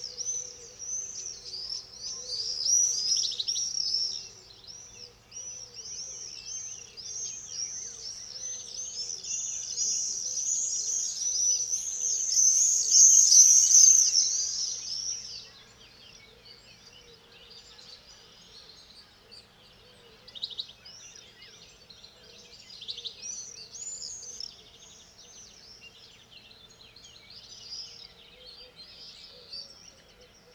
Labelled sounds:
Common Swift (Apus apus)
- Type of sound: flight call